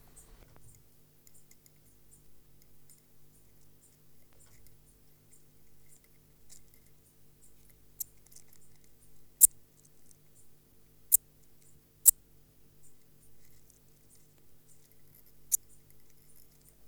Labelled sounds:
Epirus Marbled Bush-cricket (Eupholidoptera epirotica)
- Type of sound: calling song
- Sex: male
- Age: adult
- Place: Aitolia-Akarnania (Central Greece), below Thirion (20° 58' E, 38° 52' N), coll. K.-G. Heller, M. Heller, M. Volleth, location: loc_HEL03017, Greece
- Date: 2003-08-13 02:30
- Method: studio recording
- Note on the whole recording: original filename: EUEP0304.wav, nachts